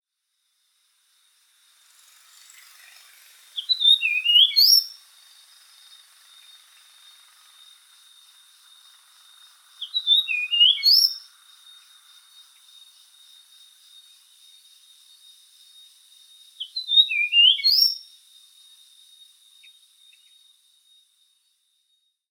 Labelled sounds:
Mountain Fulvetta (Alcippe peracensis)
- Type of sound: song
- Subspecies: annamensis
- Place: Fraser's Hill (Bishop Trail), Pahang, Malaysia
- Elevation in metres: 1300
- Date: 2023-06-09 09:30